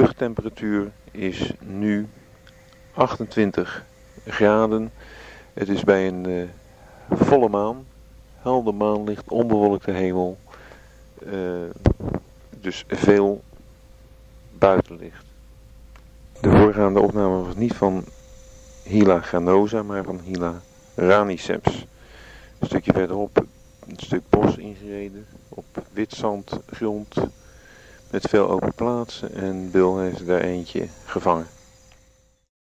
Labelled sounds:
Boana raniceps